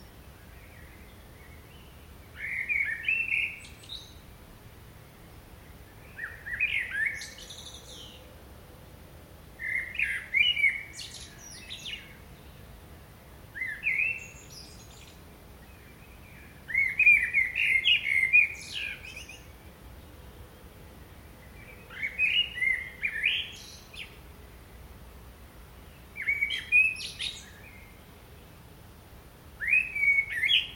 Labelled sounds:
Common Blackbird (Turdus merula)
- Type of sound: song